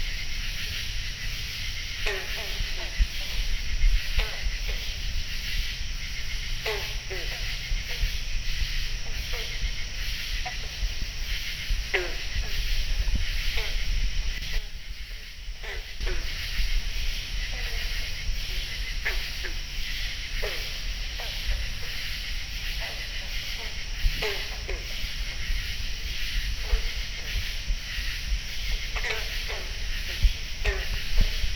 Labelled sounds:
Bronze Frog (Aquarana clamitans)
- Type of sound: advertisement call